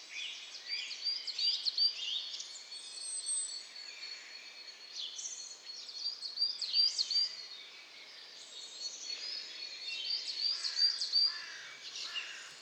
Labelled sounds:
Coal Tit (Periparus ater)